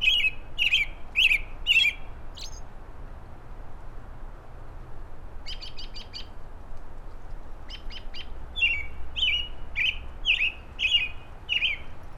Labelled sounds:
American Robin (Turdus migratorius)